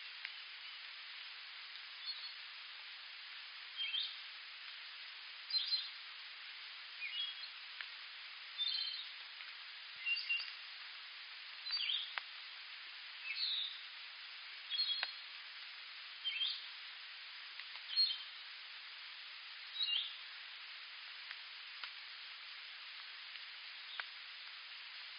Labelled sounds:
Andean Solitaire (Myadestes ralloides)